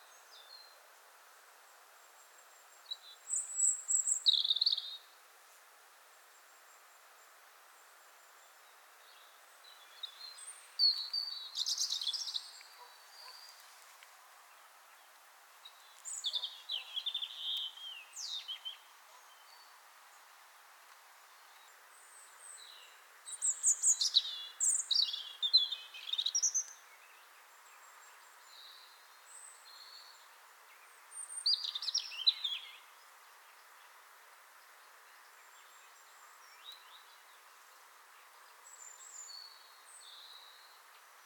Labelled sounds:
European Robin (Erithacus rubecula)
- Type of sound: song